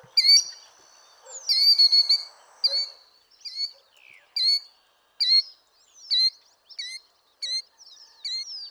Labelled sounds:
Killdeer (Charadrius vociferus)
- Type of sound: alarm call
- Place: Güendulain, Rojas de Cuauhtémoc, Oaxaca, Mexico
- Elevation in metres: 1600
- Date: 2023-07-17 08:18